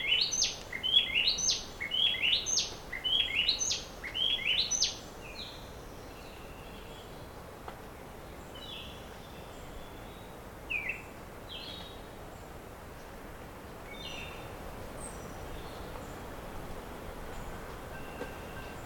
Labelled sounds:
Grey-breasted Wood Wren (Henicorhina leucophrys)